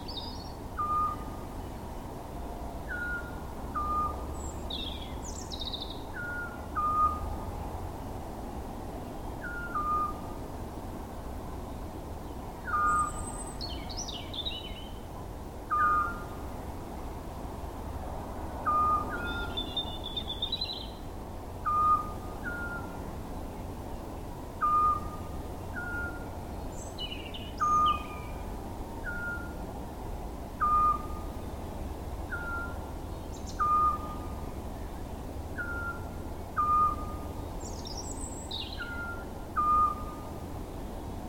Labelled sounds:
Eurasian Scops Owl (Otus scops)
- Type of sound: song